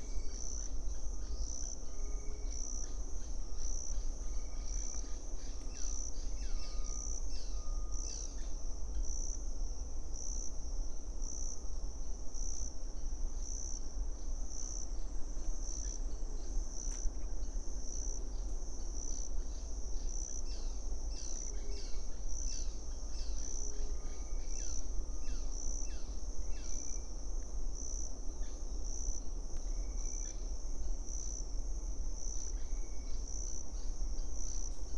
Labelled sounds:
Ochre-bellied Flycatcher (Mionectes oleagineus)
- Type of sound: song